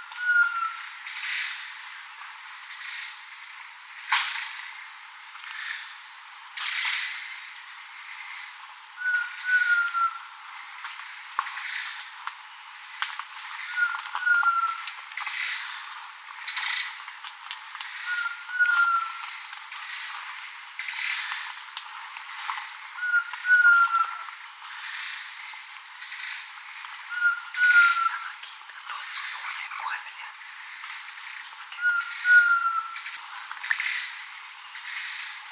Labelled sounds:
Ochre-striped Antpitta (Grallaria dignissima)